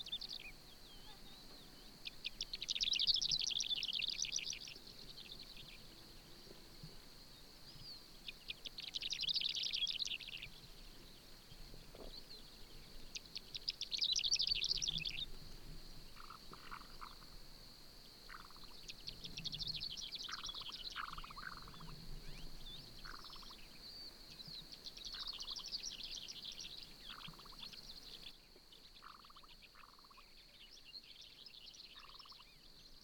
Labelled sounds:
Mediterranean Short-toed Lark (Alaudala rufescens)